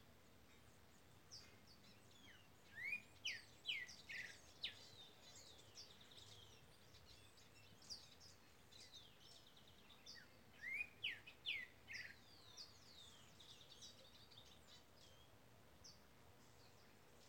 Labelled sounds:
Streaked Saltator (Saltator striatipectus)
- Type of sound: call, song
- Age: adult
- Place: Tocachi, Pedro Moncayo, Pichincha, Ecuador
- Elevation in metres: 2300
- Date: 2020-09-24 10:34